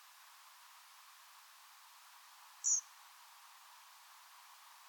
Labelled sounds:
European Pied Flycatcher (Ficedula hypoleuca)
- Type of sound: nocturnal flight call
- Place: Arrondissement de Caen (near Feuguerolles-Bully), Calvados, Normandie, France
- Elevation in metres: 60
- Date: 2022-04-25 01:15